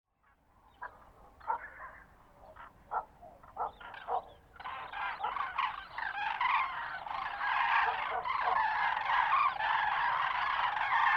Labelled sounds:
Common Crane (Grus grus)
- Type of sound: flight call
- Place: Gmina Dzierzgowo (near Stare Brzozowo), mławski, mazowieckie, Poland
- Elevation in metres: 150
- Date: 2014-10-04 19:00
- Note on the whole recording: A flock of 350 birds. Habitat: farmland